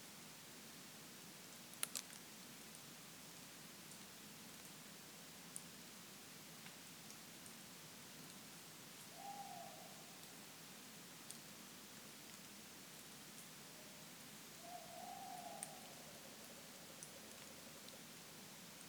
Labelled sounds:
Tawny Owl (Strix aluco)
- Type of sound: song